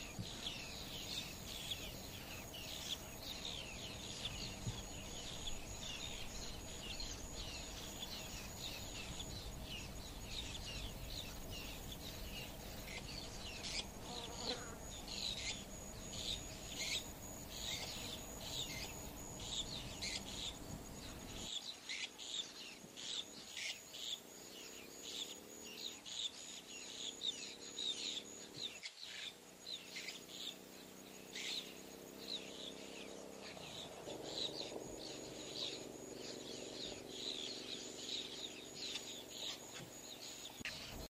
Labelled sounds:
Whiskered Tern (Chlidonias hybrida)